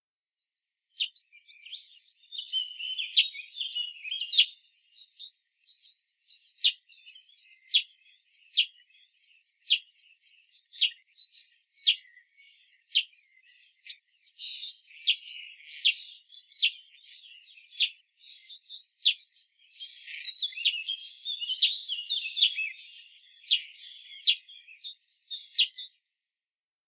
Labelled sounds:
Eurasian Tree Sparrow (Passer montanus)
- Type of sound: song
- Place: Muttersholtz, Bas-Rhin, Grand Est, France
- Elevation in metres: 160
- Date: 2016-05-08 11:50